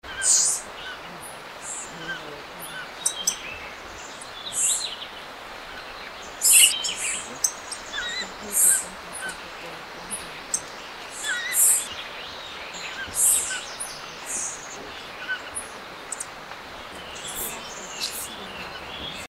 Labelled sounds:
Silver-throated Tanager (Tangara icterocephala)
- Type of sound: call
- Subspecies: frantzii
- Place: Estación Biológica Las Cruces, San Vito de Coto Brus, Puntarenas, Costa Rica
- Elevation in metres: 1200
- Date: 2012-07-06